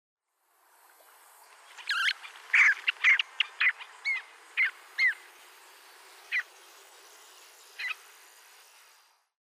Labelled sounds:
Stilt Sandpiper (Calidris himantopus)
- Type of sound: flight call
- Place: Biolab Road, Canaveral National Seashore, Brevard County, Florida, United States
- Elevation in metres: 0
- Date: 2013-07-25 10:46
- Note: bird in flight along shore